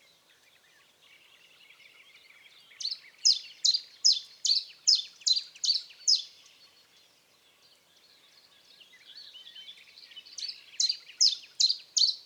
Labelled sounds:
Common Chiffchaff (Phylloscopus collybita)
- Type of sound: song